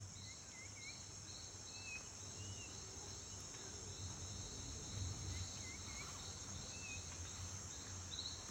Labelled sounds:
Yellow-backed Oriole (Icterus chrysater)
- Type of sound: song
- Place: Pipeline Road, Colón, Colón Province, Panama
- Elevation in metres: 60
- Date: 2022-10-24 06:30
- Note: 5-note song